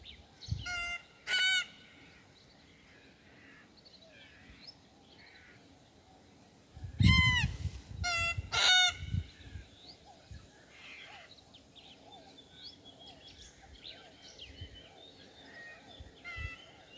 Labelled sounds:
Red-tailed Black Cockatoo (Calyptorhynchus banksii)
- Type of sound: flight call
- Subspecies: banksii
- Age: adult, juvenile
- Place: Leanyer, City of Darwin, Northern Territory, Australia
- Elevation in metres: 10
- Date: 2021-10-02 07:39